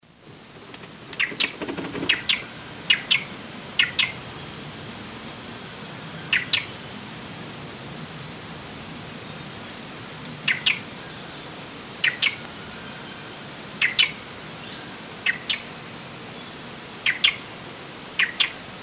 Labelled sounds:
Plain-tailed Wren (Pheugopedius euophrys)
- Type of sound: call
- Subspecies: euophrys
- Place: Pichincha: Tandayapa ridge 3 km SSW Tandayapa, Ecuador
- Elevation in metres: 2250
- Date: 2002-03-23